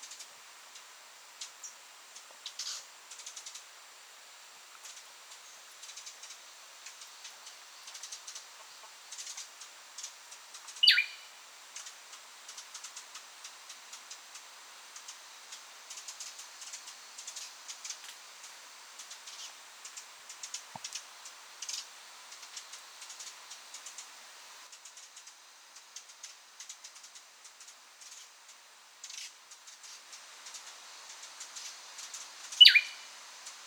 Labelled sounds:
Riverside Wren (Cantorchilus semibadius)